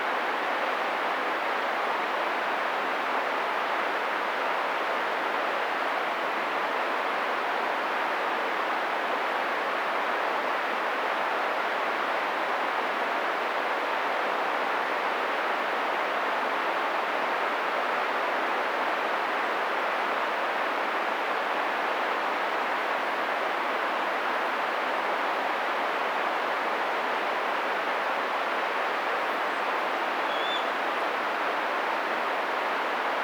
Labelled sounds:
Harris's Hawk (Parabuteo unicinctus)